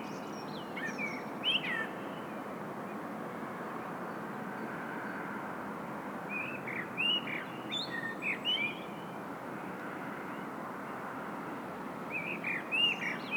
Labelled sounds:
Common Blackbird (Turdus merula)